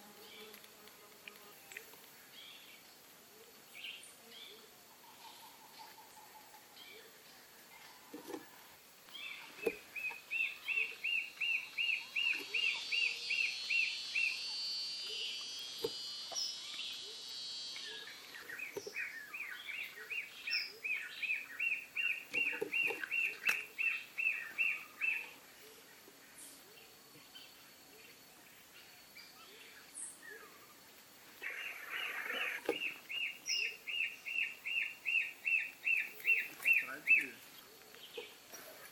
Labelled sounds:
Rufous-capped Nunlet (Nonnula ruficapilla)
- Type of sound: song